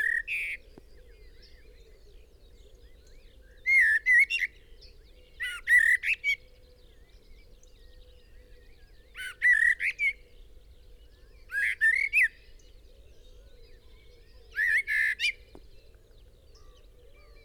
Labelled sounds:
Common Blackbird (Turdus merula)
- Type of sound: song